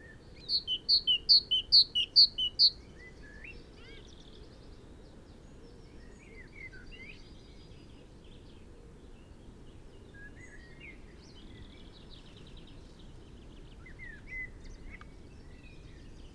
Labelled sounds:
Great Tit (Parus major)